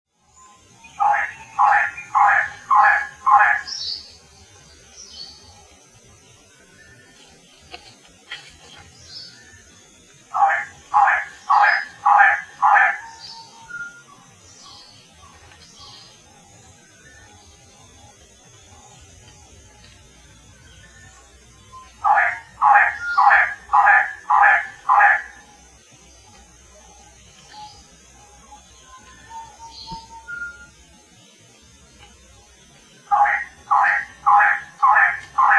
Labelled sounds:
Elegant Trogon (Trogon elegans)
- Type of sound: song
- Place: Santa Rosa National Park, Costa Rica